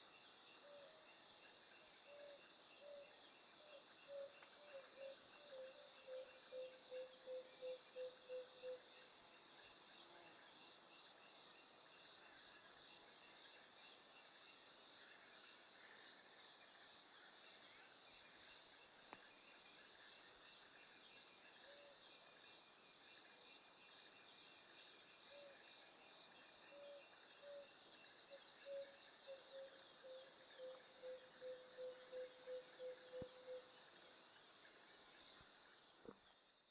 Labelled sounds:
Tambourine Dove (Turtur tympanistria)
- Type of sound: song